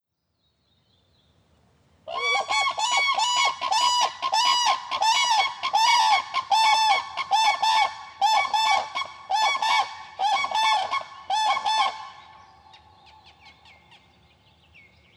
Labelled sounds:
Common Crane (Grus grus)
- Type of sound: call
- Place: Norum, Robertsfors Ö, Robertsfors Municipality, Västerbottens län, Sweden
- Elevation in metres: 0
- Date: 2022-06-26 06:00